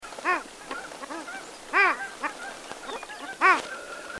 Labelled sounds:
Long-tailed Duck (Clangula hyemalis)
- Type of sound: call
- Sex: male
- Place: Mile 37 Ridge, Teller Highway, Nome Census Area, Alaska, United States
- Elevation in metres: 300
- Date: 2015-06-03 06:28